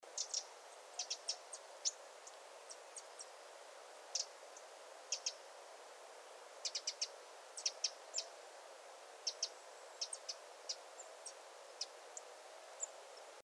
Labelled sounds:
Eurasian Wren (Troglodytes troglodytes)
- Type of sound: alarm call, call
- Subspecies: troglodytes
- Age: adult, uncertain
- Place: Gebrande Kamp, Milsbeek, Netherlands
- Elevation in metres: 10
- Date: 2020-11-21 10:00